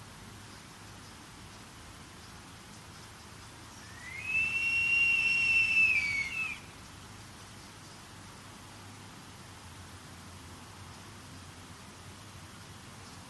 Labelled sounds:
European Honey Buzzard (Pernis apivorus)
- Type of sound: call